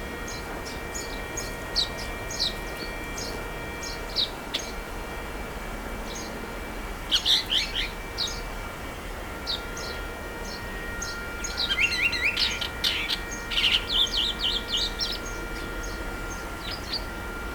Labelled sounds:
Daurian Starling (Agropsar sturninus)